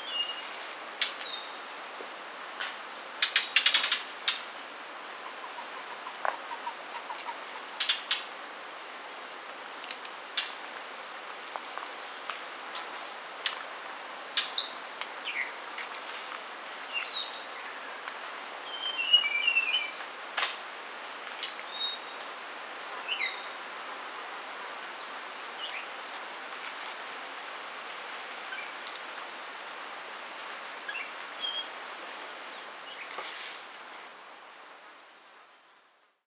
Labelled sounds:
Sulawesi Blue Flycatcher (Cyornis omissus)
- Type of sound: call, song
- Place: Gunung Mahawu, Minahasa, North Sulawesi, Indonesia
- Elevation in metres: 1300
- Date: 2023-07-26 17:00